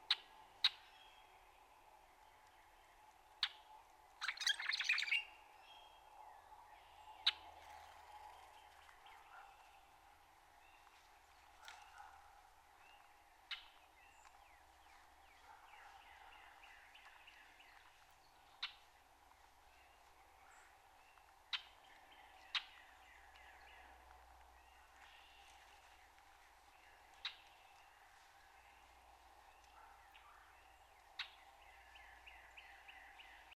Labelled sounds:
Rusty Blackbird (Euphagus carolinus)
- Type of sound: call